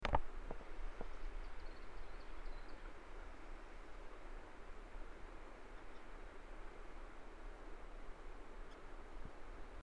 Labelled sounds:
Buff-winged Cinclodes (Cinclodes fuscus)
- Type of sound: song
- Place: Valle Challhuaco, Bariloche (PN Nahuel Huapi), Río Negro, Argentina
- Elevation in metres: 1500
- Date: 2015-10-18 00:00
- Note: López-Lanús (2019) Lenga Cinclodes. BLL476/21 (VN). Forest flight display song (nuptial)